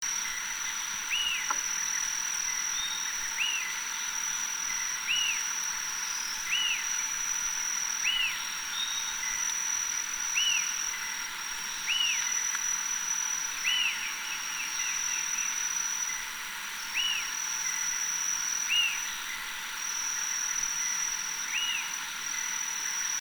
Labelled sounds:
Chilean Elaenia (Elaenia chilensis)
- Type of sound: call
- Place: Alcobaça, Bahia, Brazil
- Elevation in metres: 60
- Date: 2017-04-28 07:00